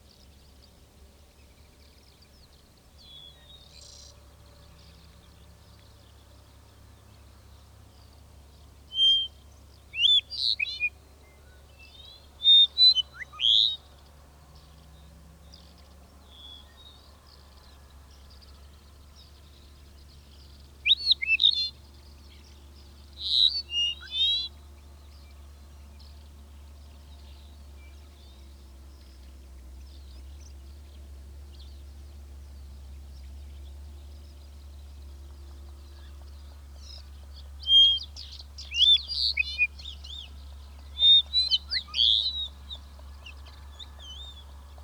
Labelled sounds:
Dupont's Lark (Chersophilus duponti)
- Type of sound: song